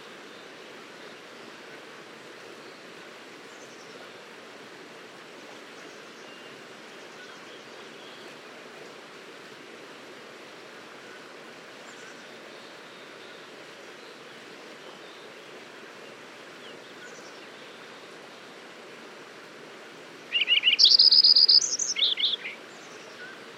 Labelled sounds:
Lincoln's Sparrow (Melospiza lincolnii)
- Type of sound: song